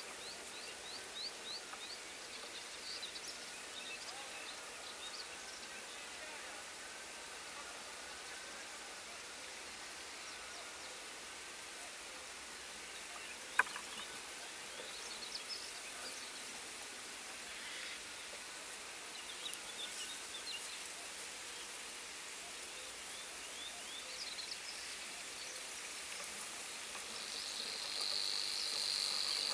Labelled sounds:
Savi's Warbler (Locustella luscinioides)